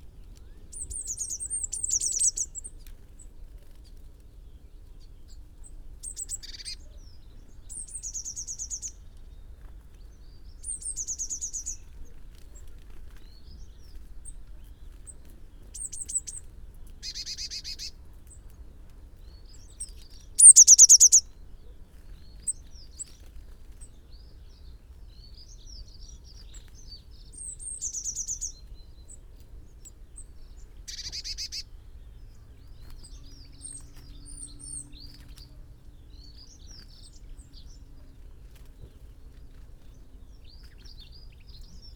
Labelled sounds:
Eurasian Blue Tit (Cyanistes caeruleus)
- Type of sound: call